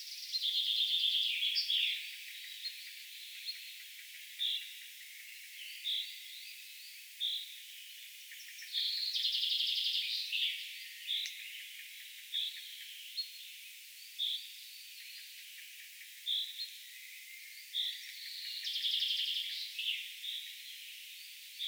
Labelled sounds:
Common Chaffinch (Fringilla coelebs)